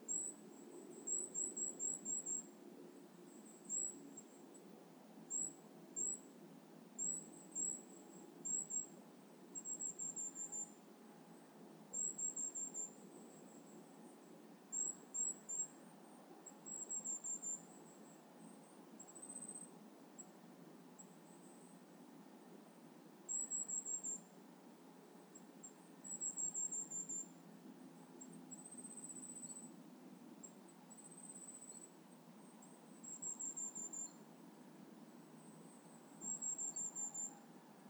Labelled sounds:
Goldcrest (Regulus regulus)
- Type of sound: call